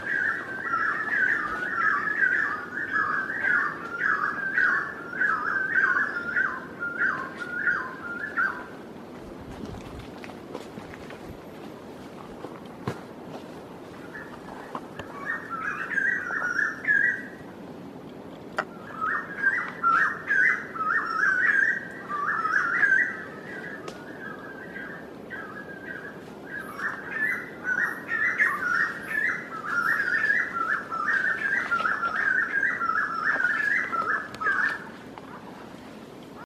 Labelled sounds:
Chestnut Wood Quail (Odontophorus hyperythrus)
- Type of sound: song